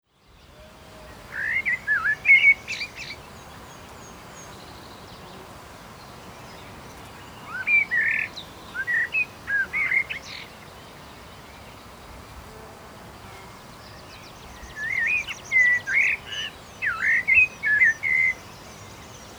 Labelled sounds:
Common Blackbird (Turdus merula)
- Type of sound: song
- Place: Naturpark Stromberg-Heuchelberg, Baden-Württemberg, Germany
- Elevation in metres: 380
- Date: 2015-06-01
- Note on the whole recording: Southern slope with few trees and bushes between forest and meadows / farmland. Noon